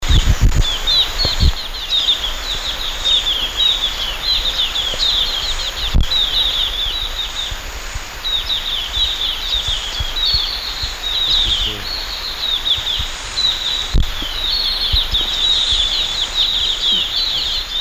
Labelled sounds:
Citrine White-eye (Zosterops semperi)
- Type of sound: song
- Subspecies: semperi
- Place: Ngarmeduu Bay Conservation Area, Koror, Palau
- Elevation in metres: 10